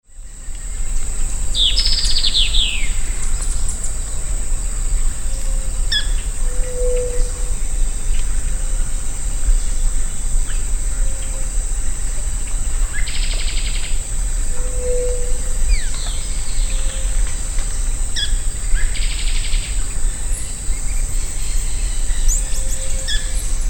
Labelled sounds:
Yellow-crowned Elaenia (Myiopagis flavivertex)
- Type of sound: Song
- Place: Madre Selva, Loreto, Peru
- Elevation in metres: 100
- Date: 2009-05-02 8:05
- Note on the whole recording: With flock in flooded varzea